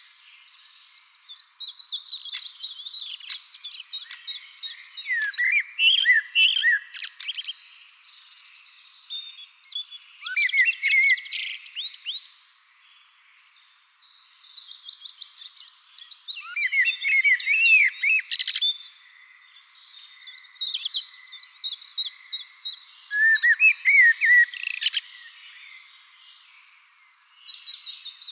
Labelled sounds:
Common Blackbird (Turdus merula)
- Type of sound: song